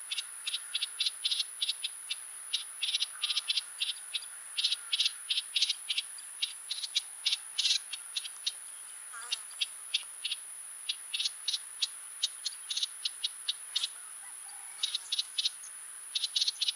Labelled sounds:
Thick-billed Warbler (Arundinax aedon)
- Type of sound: call